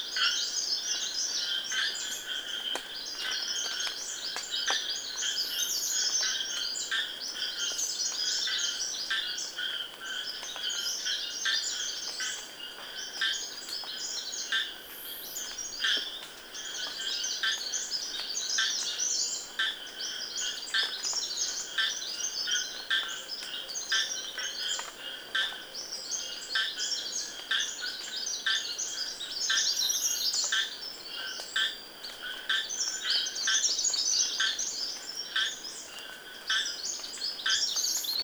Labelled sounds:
Island Leaf Warbler (Phylloscopus poliocephalus)
- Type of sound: song